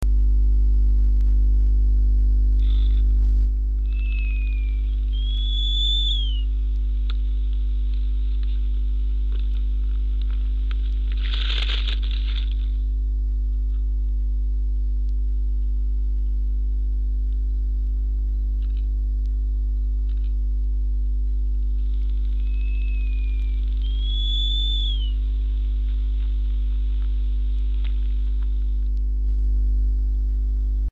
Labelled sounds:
Cape Clapper Lark (Mirafra apiata)
- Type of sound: drawn out whistle
- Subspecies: marjoriae
- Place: HEROLDS BAY, South Africa
- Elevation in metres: 80
- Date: 2010-10-27
- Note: I am not sure what this birds status is.For atlassing purposes I recorded it as Mirafra apiata(Cape Clapper Lark) because it did not appear on the species list but my field guide shows it as Mirafra marjoriae